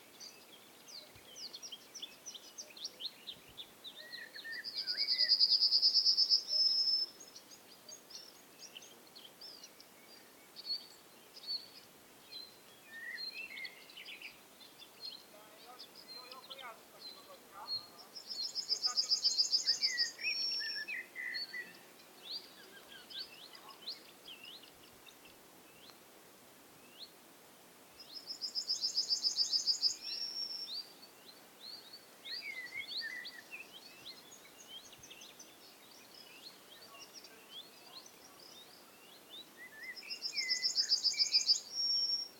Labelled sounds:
Yellowhammer (Emberiza citrinella)
- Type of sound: song
- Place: Gmina Podegrodzie (near Podegrodzie), nowosądecki, Lesser Poland Voivodeship, Poland
- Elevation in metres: 300
- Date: 2022-05-29 17:00